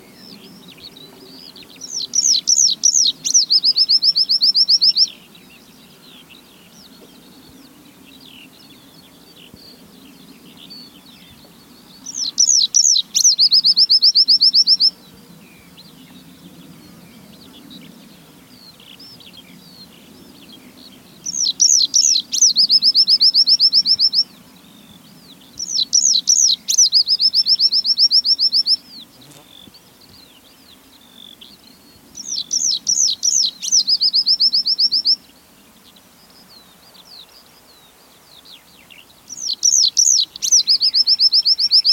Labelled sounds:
Tree Pipit (Anthus trivialis)
- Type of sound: song
- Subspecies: trivialis
- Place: Wetteraukreis (near Reichelsheim), Darmstadt, Hesse, Germany
- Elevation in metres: 140
- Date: 2014-04-20 09:50
- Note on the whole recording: Aberrant song - similar to that of Blue-headed Wagtail (Motacilla (flava) flava), a species that breeds at the same location. Habitat more open than usual in Tree Pipit. Behaviour and optical appearance of the bird quite normal with typical song in flight